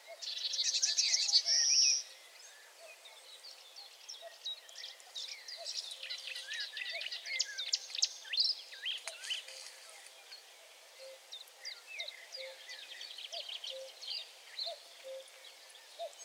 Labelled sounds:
Yellowhammer (Emberiza citrinella)